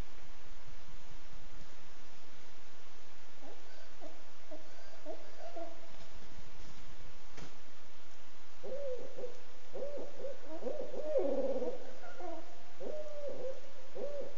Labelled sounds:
Barred Owl (Strix varia)